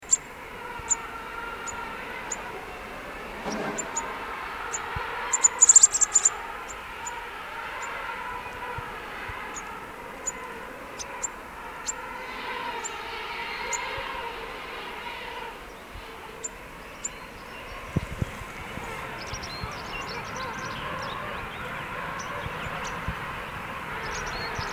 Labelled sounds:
South Georgia Pipit (Anthus antarcticus)
- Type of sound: call, song
- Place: Salisbury Plain, South Georgia, Antarctica
- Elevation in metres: 0
- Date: 2015-12-24 08:00